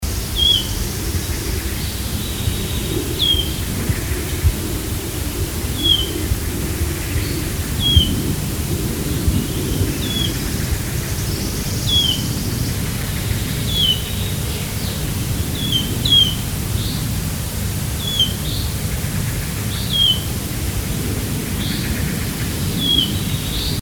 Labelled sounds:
Wood Warbler (Phylloscopus sibilatrix)
- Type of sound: call
- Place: Hallands Väderö, Sweden
- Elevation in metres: 5
- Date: 2018-05-17 17:45